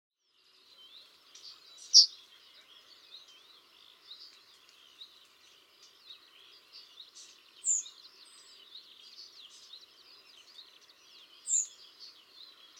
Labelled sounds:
Yellowhammer (Emberiza citrinella)
- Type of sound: call
- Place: Hoegaarden, Vlaams-Brabant, Vlaanderen, Belgium
- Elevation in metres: 100
- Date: 2020-06-11 07:15